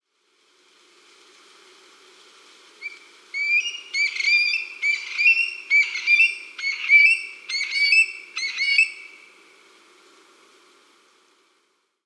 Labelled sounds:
Eurasian Stone-curlew (Burhinus oedicnemus)
- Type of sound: nocturnal flight call
- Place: Coulaines, Sarthe, Pays de la Loire, France
- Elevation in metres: 50
- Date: 2021-07-29 03:00